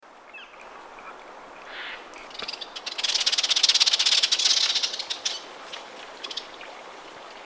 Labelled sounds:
Grey-barred Wren (Campylorhynchus megalopterus)
- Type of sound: call
- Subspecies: nelsoni
- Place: Cerro San Felipe, Oaxaca, Mexico
- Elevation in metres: 2900
- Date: 2015-03-30 15:08